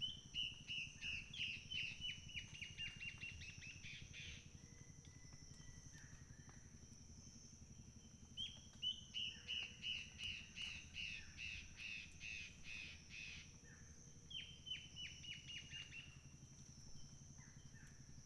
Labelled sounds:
Yellow-browed Antbird (Hypocnemis hypoxantha)
- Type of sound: chur calls and song (duets)